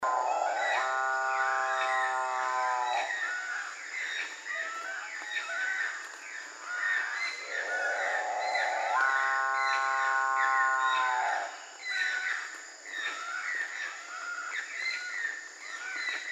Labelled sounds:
Capuchinbird (Perissocephalus tricolor)
- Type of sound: song
- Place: Saül - French Guiana - Track Roche Bateau, French Guiana
- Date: 2010-11-28 08:55